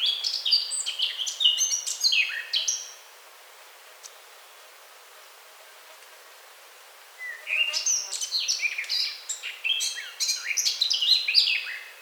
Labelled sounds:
Eurasian Blackcap (Sylvia atricapilla)
- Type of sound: song